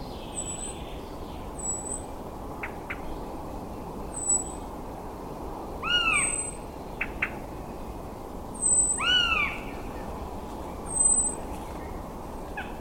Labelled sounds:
Northern Goshawk (Accipiter gentilis)
- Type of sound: call